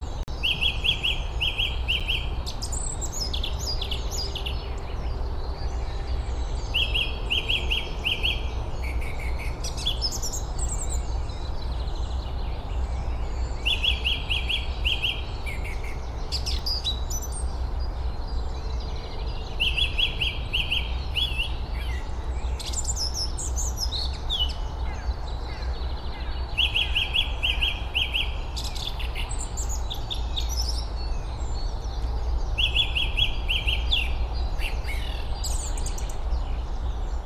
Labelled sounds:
Song Thrush (Turdus philomelos)
- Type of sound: song
- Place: Oder-Spree (near Heidesee), Brandenburg, Germany
- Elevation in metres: 40
- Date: 2014-03-21 05:55